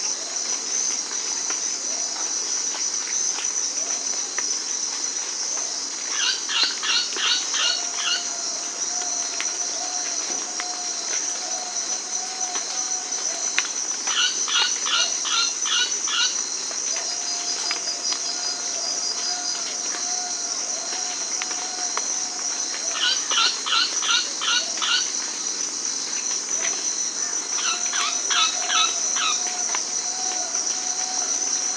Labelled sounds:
Sulphur-bellied Tyrant-Manakin (Neopelma sulphureiventer)
- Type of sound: call